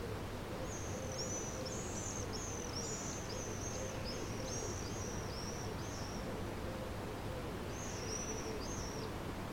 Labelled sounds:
Common Swift (Apus apus)
- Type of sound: flight call
- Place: Great Britain (near Hemel Hempstead), Hertfordshire, England, United Kingdom
- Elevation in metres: 100
- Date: 2020-08-11 05:30
- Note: Recorded over my garden with a Tascam DR-05X recorder